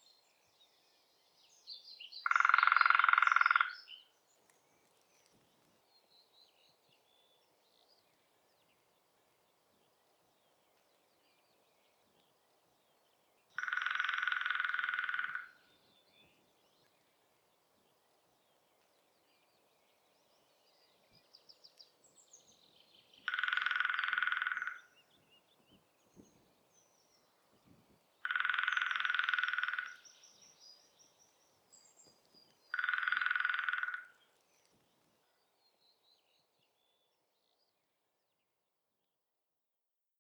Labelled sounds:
Lesser Spotted Woodpecker (Dryobates minor)
- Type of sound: drumming